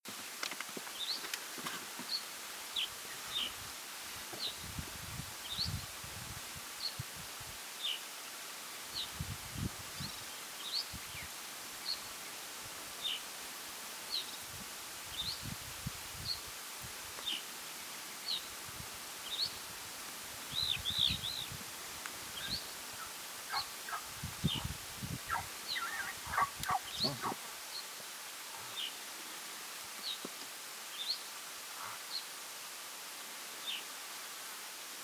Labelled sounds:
Nicholson's Pipit (Anthus nicholsoni)
- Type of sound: call
- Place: Cradock (near Mount Zebra National Park), Stormberg District, Eastern Cape, South Africa
- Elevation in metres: 1100
- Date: 2016-04-16 14:00
- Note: Calls given by a bird perched in a low shrub. Habitat was a shallow rocky valley